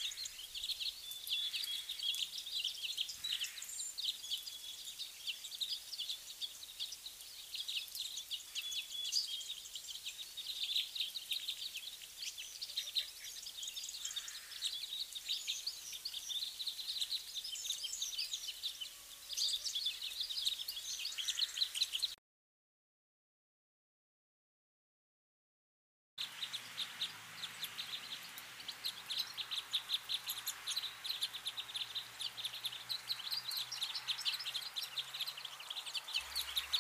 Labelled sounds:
Red Crossbill (Loxia curvirostra)